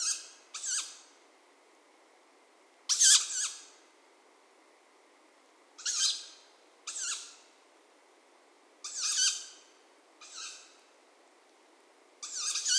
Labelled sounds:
Tawny Owl (Strix aluco)
- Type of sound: begging call